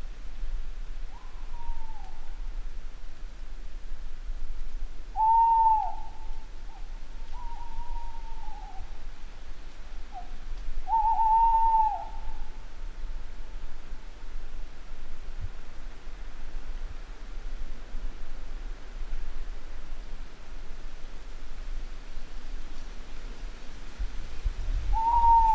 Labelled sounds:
Tawny Owl (Strix aluco)
- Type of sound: song